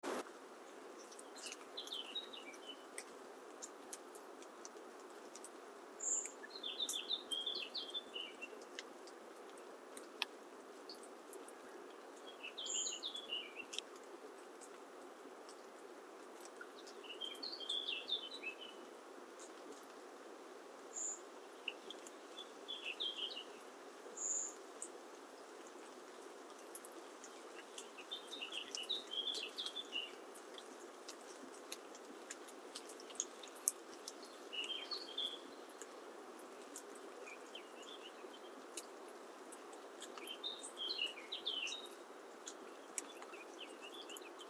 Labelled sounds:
Eurasian Blackcap (Sylvia atricapilla)
- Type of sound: song
- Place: Augsburg, Siebentischwald, east of past Behringer Hof, Germany
- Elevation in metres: 500
- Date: 2017-07-23 05:00